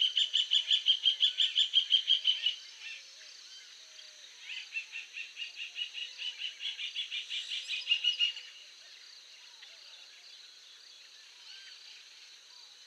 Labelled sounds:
Roadside Hawk (Rupornis magnirostris)
- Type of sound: call